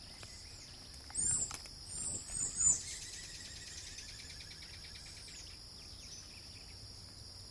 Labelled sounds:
Prevost's Ground Sparrow (Melozone biarcuata)
- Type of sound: call
- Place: Chinkultic ruins, Chiapas, Mexico
- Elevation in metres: 1000
- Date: 2010-07-22